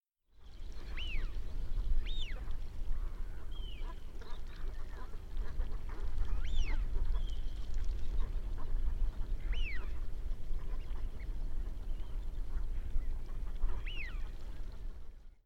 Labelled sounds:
Eurasian Wigeon (Mareca penelope)
- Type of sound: call
- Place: Sylt, Schleswig-Holstein, Germany
- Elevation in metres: 0
- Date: 2016-10-23 12:30